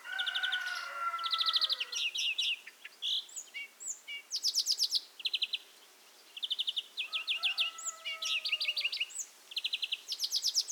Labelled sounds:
European Greenfinch (Chloris chloris)
- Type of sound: song